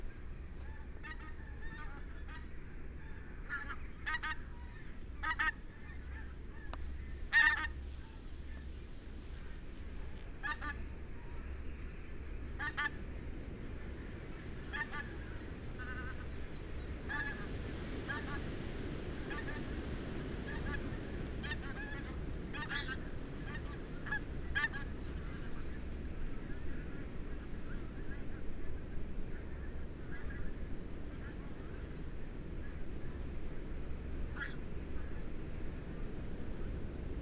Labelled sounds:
Pink-footed Goose (Anser brachyrhynchus)
- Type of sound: call, flight call
- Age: adult
- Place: Caerlaverock WWT, Dumfriesshire, Scotland, United Kingdom
- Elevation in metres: 10
- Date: 2022-02-01 07:21
- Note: Pink-footed geese call ... dpa 4060s in parabolic to MixPre3 ... not edited ... background noise ... voice